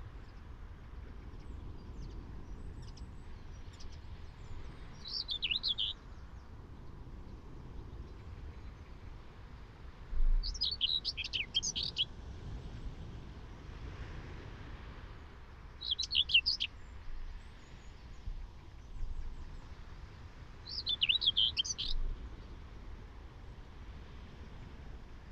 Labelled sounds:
Common Whitethroat (Curruca communis)